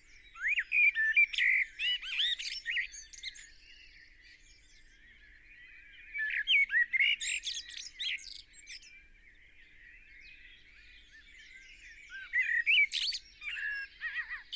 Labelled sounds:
Common Blackbird (Turdus merula)
- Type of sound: song